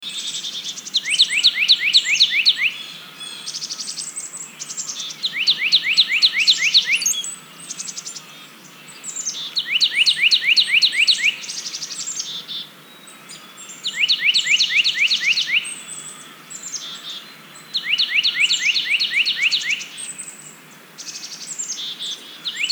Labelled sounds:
Carolina Wren (Thryothorus ludovicianus)
- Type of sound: song
- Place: Les Arends Forest Preserve, Kane County, Illinois, United States
- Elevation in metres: 200
- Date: 2017-04-26 06:25